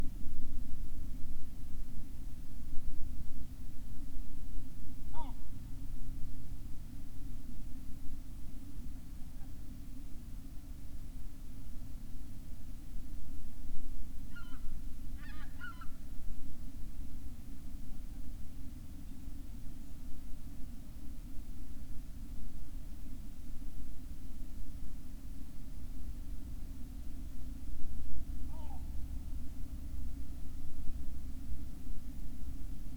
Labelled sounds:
Eurasian Bittern (Botaurus stellaris)
- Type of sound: nocturnal flight call
- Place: Orvelte, Midden-Drenthe, Drenthe, Netherlands
- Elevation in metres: 10
- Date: 2024-03-14 01:00
- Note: Roepend in afwisseling met overvliegende kolgans